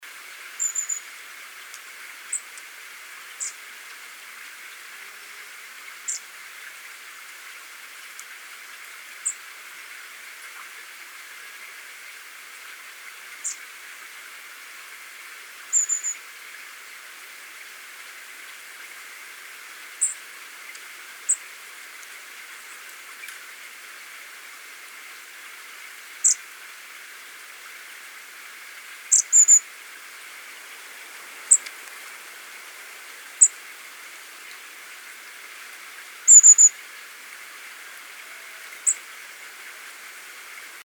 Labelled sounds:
Long-tailed Tit (Aegithalos caudatus)
- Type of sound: call
- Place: São Facundo, Abrantes, Portugal
- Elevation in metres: 130
- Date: 2014-02-23 11:30